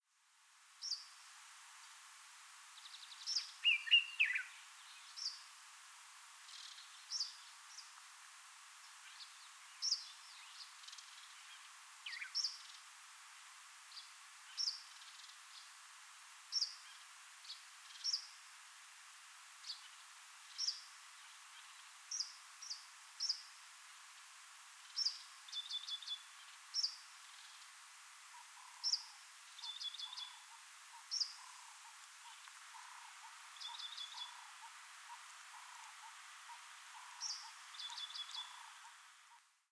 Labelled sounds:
Cape Wagtail (Motacilla capensis)
- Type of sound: call
- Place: Hobas, Karas Region, Namibia
- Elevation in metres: 700
- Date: 2023-08-14 07:12